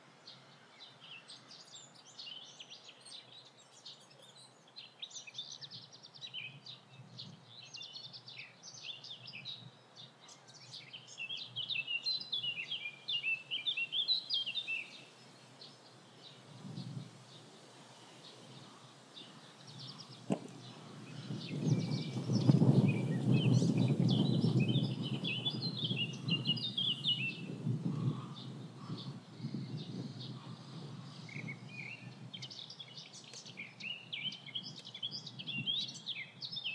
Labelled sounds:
Eurasian Blackcap (Sylvia atricapilla)
- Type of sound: song
- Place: Bobingen / Schwettinger -in Bayern, Germany
- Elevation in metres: 516
- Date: 2022-05-09
- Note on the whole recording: -- sound-was-trapped .. in my attic-room in kursana from 4,15 a.m. first wake up of a T. pilaris --- all recorded till about 14,30 p.m. afternoon. (((the birds are perched in a tree-margin infront of my window. ... herein is to hear a kitchen exhaust pipe beneath my window with its sound .))) the exhausting kitchen pipe is 12 m near my window ..[[...perhaps someone likes to watch a working-try-film by u-tube e.g.: - ..or this one 1 day befor .. created from me]]. .... i made these 2 films more couse a good part of my person contens "of my ears!!" ... i like for example therefor classic-music ... and sameway birdvoices ... or eg. i like each sort of "dog-barking", too. at around highnoon till 13,40 p.m. i made a short walk in my nearer residential-living area. - back home then in my attic-living-room i did again short some cuts from my window to the tree-line in our backhouse-garden. ...date/time now: Monday --10,00 a.m. - 14,30 p.m. MEZ ...now {batch 02} place: ( KUSAdomizyRoo-home-SESSI-oddEEr_03 ) here: this is recorded in residental-living area near farmlands -- direction W of my home kursana. ... i moved with my rollator. ... daytime is now: 13,30 p.m. MEZ . .. i hope these somtimes unconventional XC-ids are not too odd for you. ... all ids from this also unconventional session 09.05.22 hear here . the sound was recorded with Zoom h1N recorder ... filtered with audacity very carefully .. but well in e.g. noise reduction and keeping the bird-voice originaly. many thanks for hearing!